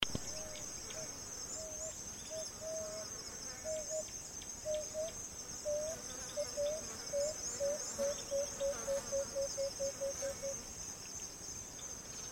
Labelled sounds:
Emerald-spotted Wood Dove (Turtur chalcospilos)
- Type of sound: song
- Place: Brindavan River Camp, Zambezi River, Zambia
- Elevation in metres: 360
- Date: 2014-12-29 06:30